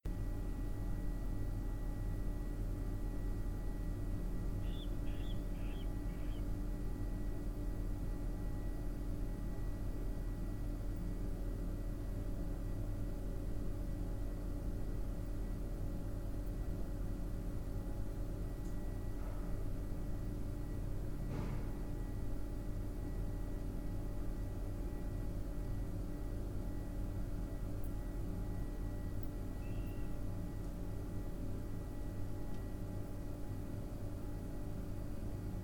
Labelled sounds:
Water Rail (Rallus aquaticus)
- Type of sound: nocturnal flight call
- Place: Kinnaird Castle, near Brechin, United Kingdom
- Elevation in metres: 20
- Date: 2020-05-21 00:00